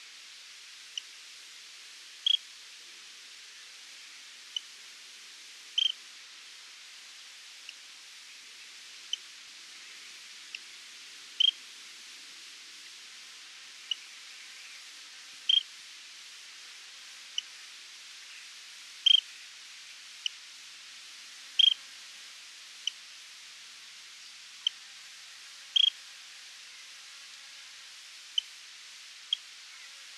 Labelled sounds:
Hangnest Tody-Tyrant (Hemitriccus nidipendulus)